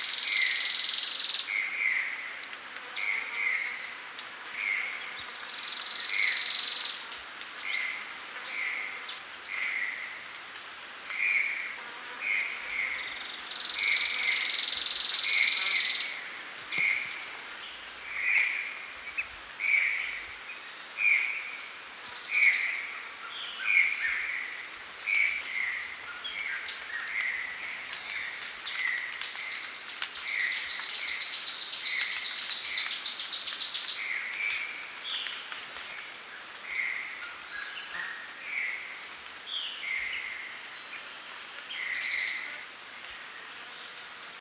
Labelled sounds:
Orange-bellied Antwren (Terenura sicki)